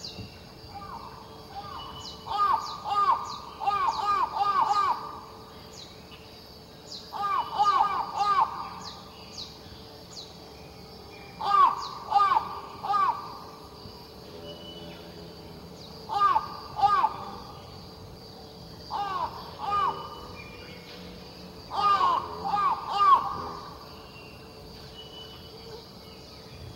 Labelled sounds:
Brown-headed Crow (Corvus fuscicapillus)
- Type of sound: song